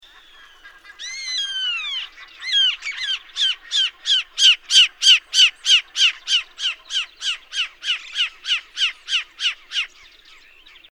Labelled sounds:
Chimango Caracara (Milvago chimango)
- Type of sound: call
- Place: Osorno, X Region, Chile
- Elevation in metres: 200
- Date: 2011-11-12 06:20